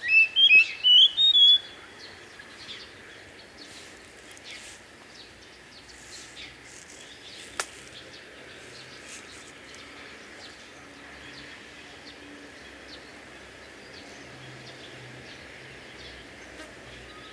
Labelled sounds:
Blue Whistling Thrush (Myophonus caeruleus)
- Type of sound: song